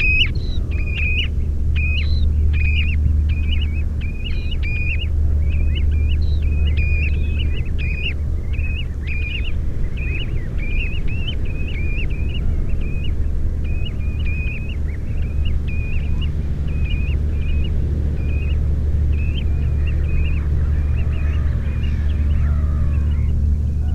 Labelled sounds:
Common Ringed Plover (Charadrius hiaticula)
- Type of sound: flight call